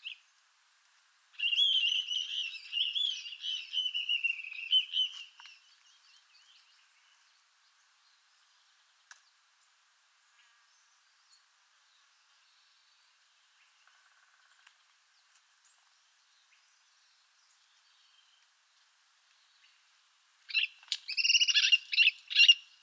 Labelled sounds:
Dusky-capped Flycatcher (Myiarchus tuberculifer)